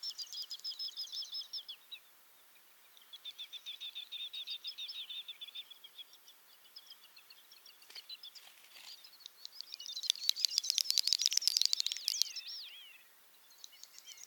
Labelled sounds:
Great Snipe (Gallinago media)
- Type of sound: song